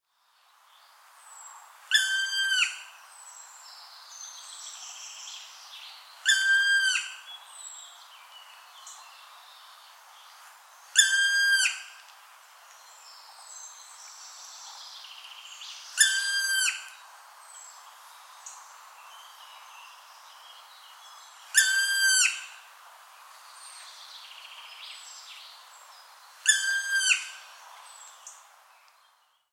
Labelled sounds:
Black Woodpecker (Dryocopus martius)
- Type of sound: call
- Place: De Steeg, Rheden, Gelderland, Netherlands
- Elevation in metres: 70
- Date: 2013-06-19 07:45
- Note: Bird observed from close range. Same bird as XC215613 and XC215615 Modified slightly (high-pass filtering, noise removal)